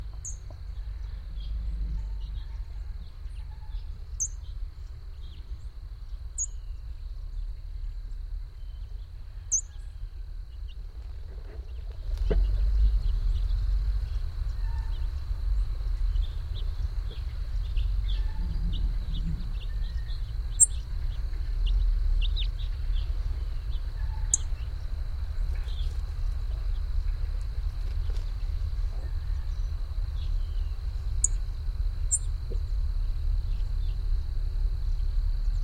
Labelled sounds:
Chipping Sparrow (Spizella passerina)
- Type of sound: call
- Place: Los gonzales, San Miguel Allende mexico, Mexico
- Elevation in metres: 2000
- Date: 2015-11-07 08:00